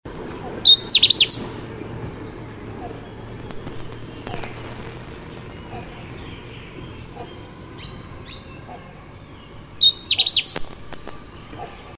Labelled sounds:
Pale-footed Bush Warbler (Urosphena pallidipes)
- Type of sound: song
- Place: Jim Corbett National Park (near Teda), Nainital, Uttarakhand, India
- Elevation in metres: 460
- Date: 2013-05-28 13:30